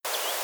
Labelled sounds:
Pallas's Leaf Warbler (Phylloscopus proregulus)
- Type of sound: call
- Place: Baikal Ringing Station, Tankhoy, Irkutsk, Russian Federation
- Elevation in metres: 440
- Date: 2018-05-15 08:29